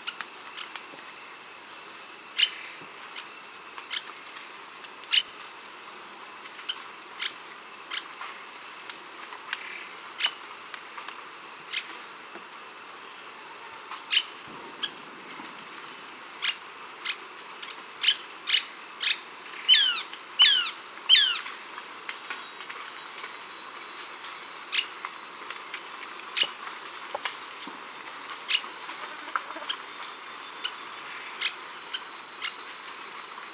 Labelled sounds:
Ochre-bellied Flycatcher (Mionectes oleagineus)